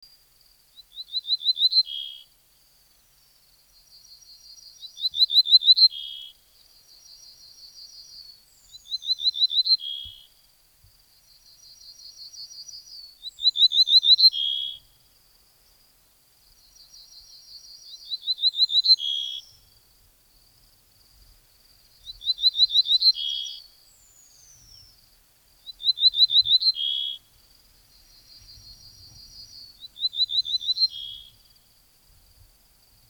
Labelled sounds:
Ortolan Bunting (Emberiza hortulana)
- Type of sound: song
- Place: Cévennes National Park (near Vebron), Lozère, Languedoc-Roussillon, France
- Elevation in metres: 1100
- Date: 1992-07-14 08:30